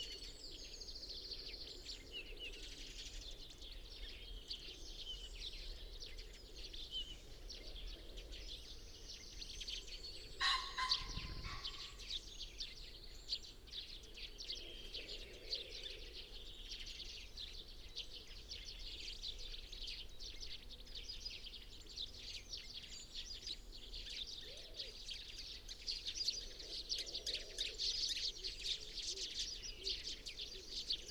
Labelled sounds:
Eurasian Tree Sparrow (Passer montanus)
- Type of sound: call